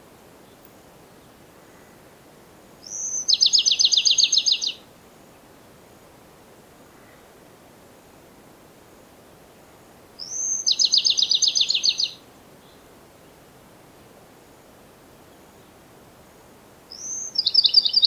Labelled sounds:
Bachman's Sparrow (Peucaea aestivalis)
- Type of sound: song